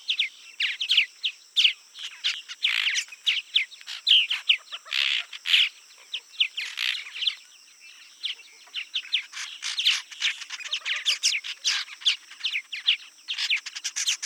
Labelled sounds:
Purple Martin (Progne subis)
- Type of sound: call